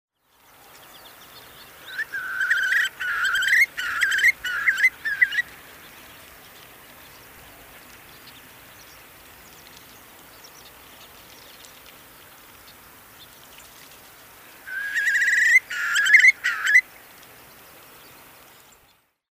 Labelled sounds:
Eurasian Whimbrel (Numenius phaeopus)
- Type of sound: song
- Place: San Diego River mouth by Robb Field, San Diego, California, United States
- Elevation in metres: 0
- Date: 2019-12-10 07:38